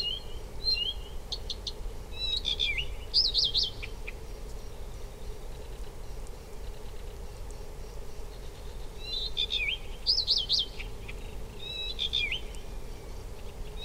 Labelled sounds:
Blyth's Reed Warbler (Acrocephalus dumetorum)